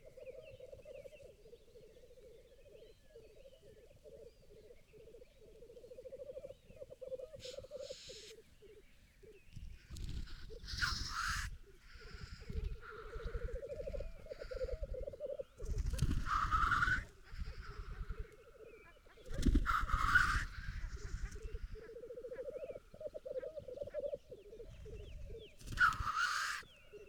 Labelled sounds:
Black Grouse (Lyrurus tetrix)